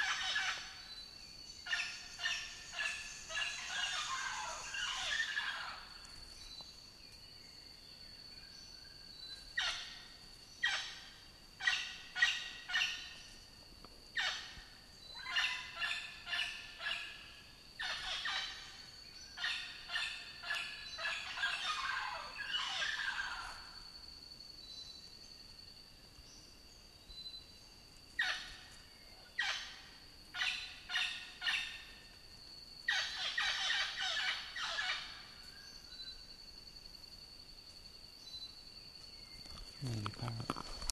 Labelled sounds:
Southern Mealy Amazon (Amazona farinosa)
- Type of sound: call